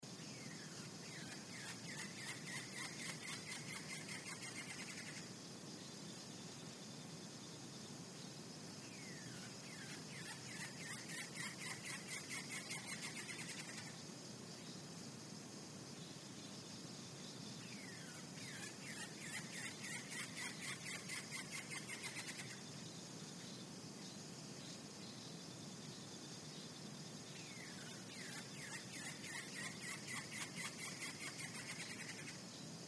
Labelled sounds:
Common Paradise Kingfisher (Tanysiptera galatea)
- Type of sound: song
- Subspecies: doris
- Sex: male
- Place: Morotai, nr Sidowa, North Maluku, Indonesia
- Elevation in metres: 70
- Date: 2014-09-08 04:48
- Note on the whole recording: Calling pre-dawn, Same individual as XC196640, XC196641